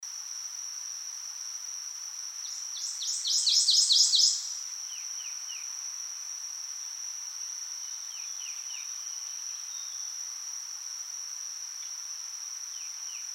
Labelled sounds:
Prothonotary Warbler (Protonotaria citrea)
- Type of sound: song
- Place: Devils Elbow, Trigg County, Kentucky, United States
- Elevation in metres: 110
- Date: 2018-06-13 11:00